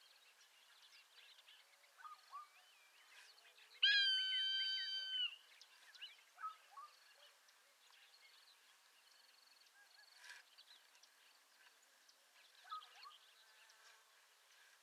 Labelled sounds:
Swainson's Hawk (Buteo swainsoni)
- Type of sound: call